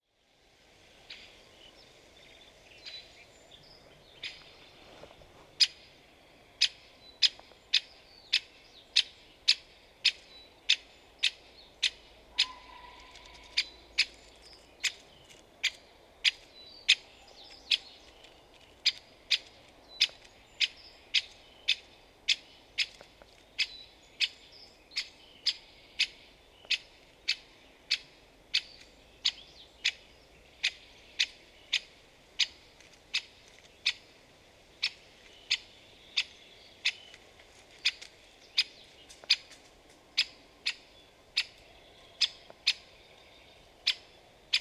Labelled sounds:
Great Spotted Woodpecker (Dendrocopos major)
- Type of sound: call
- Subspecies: brevirostris
- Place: Muchinka, Russian Federation
- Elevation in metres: 160
- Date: 2016-05-19 06:06